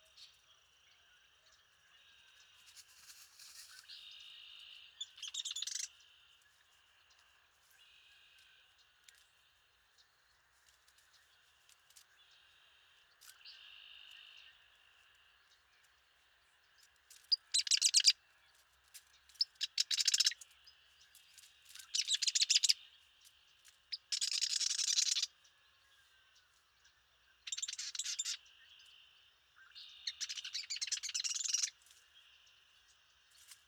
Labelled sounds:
Marsh Wren (Cistothorus palustris)
- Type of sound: song